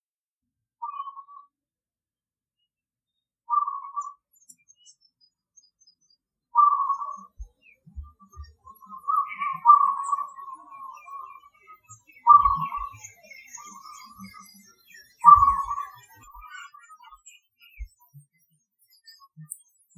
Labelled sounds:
Zebra Dove (Geopelia striata)
- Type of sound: song
- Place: Stapok area of Batu Kawa, Bahagian Kuching, Sarawak, Malaysia
- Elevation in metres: 20
- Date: 2018-09-16 06:32
- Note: This recording was edited using Audacity: it was amplified. The bird was seen atop a nearby house along with several other birds including a yellow-vented bulbul, a few mynas, and a spotted dove